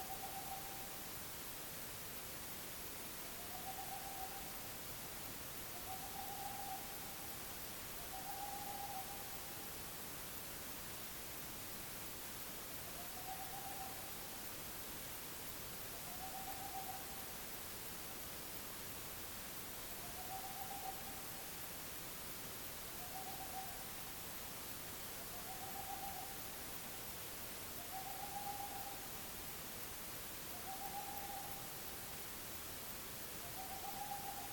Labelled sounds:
Boreal Owl (Aegolius funereus)